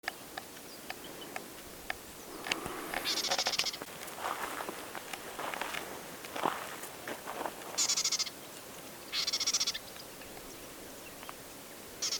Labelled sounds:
Menetries's Warbler (Curruca mystacea)
- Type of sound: alarm call, call, song
- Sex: male
- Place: Shieli District, Kyzylorda Province, Kazakhstan
- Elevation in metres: 140
- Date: 2014-05-02 08:00